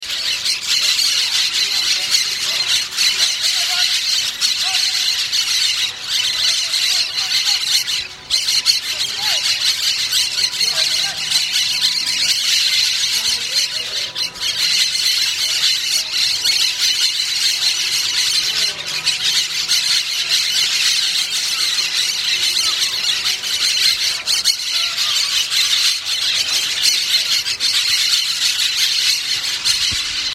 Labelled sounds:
Orange-chinned Parakeet (Brotogeris jugularis)
- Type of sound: call
- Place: Gamboa, Colon Province, Panama
- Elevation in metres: 100
- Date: 2008-07-18 18:00